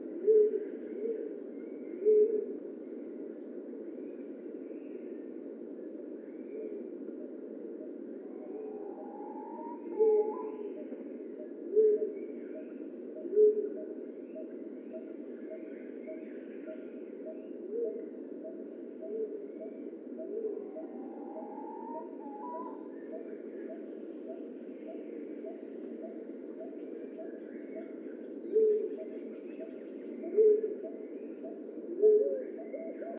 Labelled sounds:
Black-chinned Fruit Dove (Ptilinopus leclancheri)
- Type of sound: song